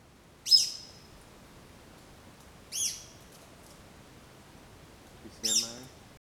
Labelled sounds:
Scaly-throated Foliage-gleaner (Anabacerthia variegaticeps)
- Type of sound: alarm call
- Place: Parque Nacional La Muralla, Olancho, Honduras
- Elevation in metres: 900
- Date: 2013-01-13 15:00